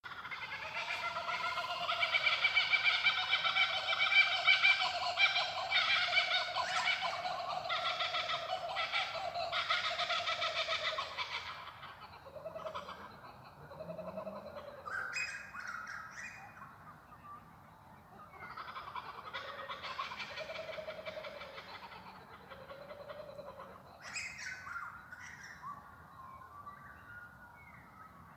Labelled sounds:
Laughing Kookaburra (Dacelo novaeguineae)
- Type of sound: call
- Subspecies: novaeguineae
- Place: Aspley, Brisbane City, Queensland, Australia
- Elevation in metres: 30
- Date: 2019-09-15 05:00
- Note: pre-dawn group territorial call